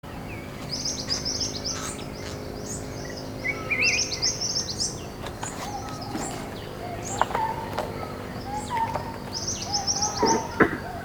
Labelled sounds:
Bar-winged Flycatcher-shrike (Hemipus picatus)
- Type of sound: call
- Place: Lăk, Đắk Lắk, Vietnam
- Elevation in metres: 500
- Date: 2015-12-27 08:00